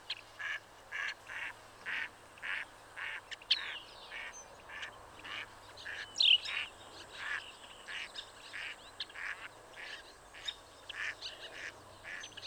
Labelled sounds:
Mexican Duck (Anas diazi)
- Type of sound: flight call
- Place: Texcoco Municipality, Estado de México, Mexico
- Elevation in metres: 2200
- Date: 2019-07-19 11:00
- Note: wildtronics mono amplified DR05 two birds flying